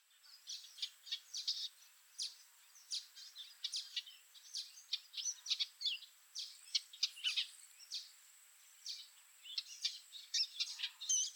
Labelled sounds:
Western Olivaceous Warbler (Iduna opaca)
- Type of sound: song
- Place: Djoudj NP (Gainthe et Khar), Saint-Louis, Senegal
- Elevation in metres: 5
- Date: 2016-11-17 08:30
- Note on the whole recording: One bird singing nearby, another further in the background; high-pitched calls at start may be Black-headed Weaver